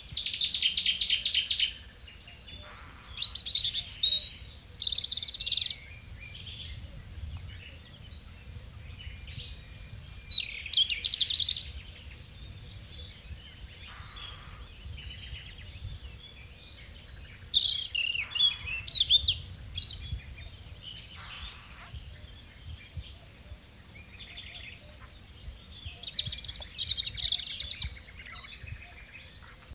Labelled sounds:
European Robin (Erithacus rubecula)
- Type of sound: song